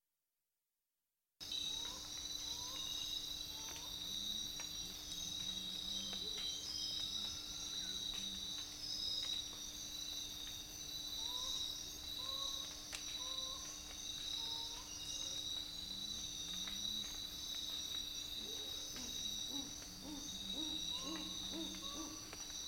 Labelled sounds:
Slaty-backed Forest Falcon (Micrastur mirandollei)
- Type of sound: song
- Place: PNN Chiribiquete, Solano, Caquetá, Colombia
- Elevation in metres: 350
- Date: 2000-01-01